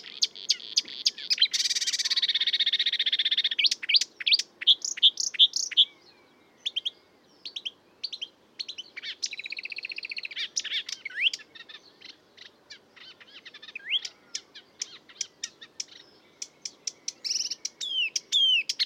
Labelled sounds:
Marsh Warbler (Acrocephalus palustris)
- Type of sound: song